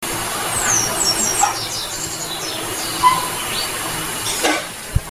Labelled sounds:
Shiny Cowbird (Molothrus bonariensis)
- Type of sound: song
- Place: Santiago, Ñuñoa, Chile
- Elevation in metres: 600
- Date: 2007-08-18 09:15
- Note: chilean name: Mirlo